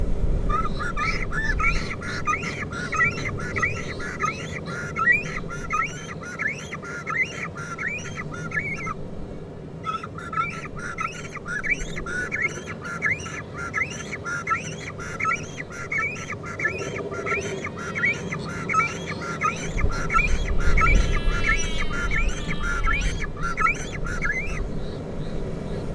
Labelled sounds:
Pitt Shag (Phalacrocorax featherstoni)
- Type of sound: begging call
- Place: Middle Sister, Chatham Islands, New Zealand
- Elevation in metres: 20
- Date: 2017-12-03 18:00
- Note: Three large chicks being fed in the nest